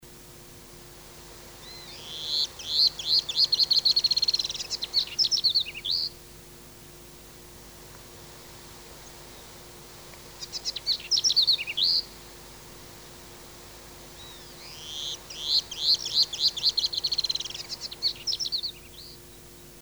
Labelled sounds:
Junin Canastero (Asthenes virgata)
- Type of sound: song
- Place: Peru Cusco: Abra Malaga (Polylepis woodland), Peru
- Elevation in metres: 4250
- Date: 1983-12-02